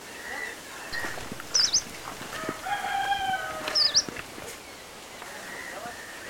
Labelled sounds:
Hume's Leaf Warbler (Phylloscopus humei)
- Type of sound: call
- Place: Rann Riders, India
- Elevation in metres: 30
- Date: 2012-02-24 15:30
- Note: One bird in tall trees along canal